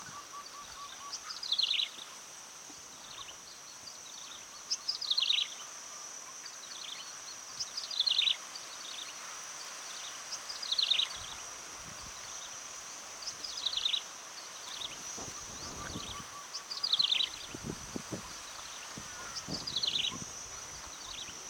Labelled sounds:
Yellow-bellied Prinia (Prinia flaviventris)
- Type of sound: song
- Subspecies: delacouri
- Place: Tambon Ko Khwang, Amphoe Mueang Chanthaburi, Chang Wat Chanthaburi, Thailand
- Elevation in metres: 0
- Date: 2019-08-21 15:35